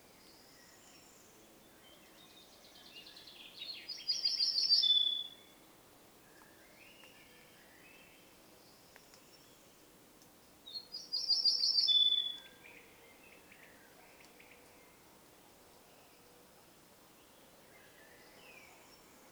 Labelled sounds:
Ortolan Bunting (Emberiza hortulana)
- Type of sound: song